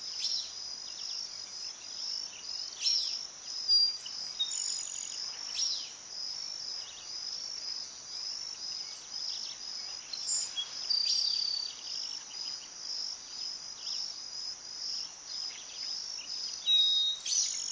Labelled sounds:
Grassland Sparrow (Ammodramus humeralis)
- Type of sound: song